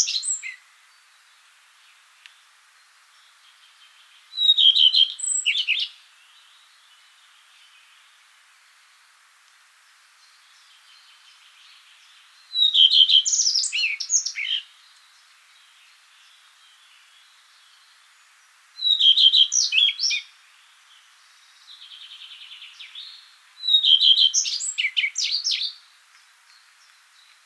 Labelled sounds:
Common Redstart (Phoenicurus phoenicurus)
- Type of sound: song